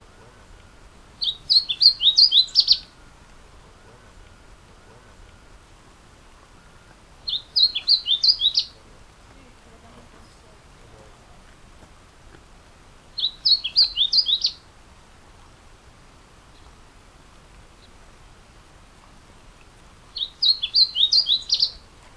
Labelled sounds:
Ecuadorian Seedeater (Amaurospiza aequatorialis)
- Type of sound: song
- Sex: male
- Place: Chical road, Carchi, Ecuador
- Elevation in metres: 2000
- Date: 2013-06-22 12:30
- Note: Bird was detected by song and seen after playback. It was an adult male singing from dense roadside vegetation with some bamboo. While singing it was often perched at low heights (c. 1-2m)